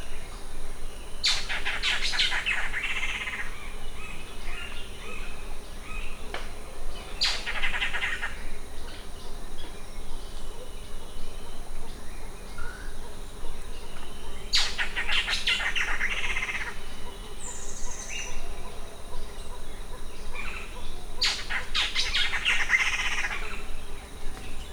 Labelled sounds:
Black-headed Saltator (Saltator atriceps)
- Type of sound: call
- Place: Pooks Hill Lodge (near Springfield), Cayo District, Belize
- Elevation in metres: 90
- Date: 2023-04-22 07:26